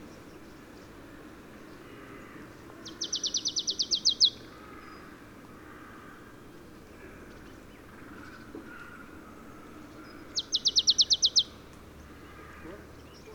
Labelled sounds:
Marsh Tit (Poecile palustris)
- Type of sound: song
- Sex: male
- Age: adult
- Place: Plan d'eau de Saint Clement (near Le Mayet-de-Montagne), Allier, Auvergne-Rhône-Alpes, France
- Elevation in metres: 480
- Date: 2022-02-15 09:30